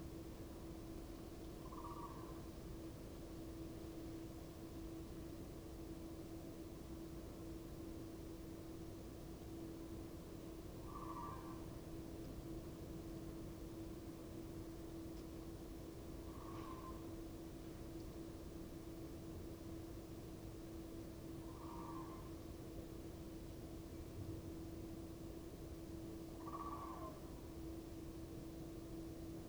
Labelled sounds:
Common Crane (Grus grus)
- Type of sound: nocturnal flight call
- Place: Lutten, Hardenberg, Overijssel, Netherlands
- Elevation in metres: 10
- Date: 2023-02-21 02:30
- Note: Nocturnal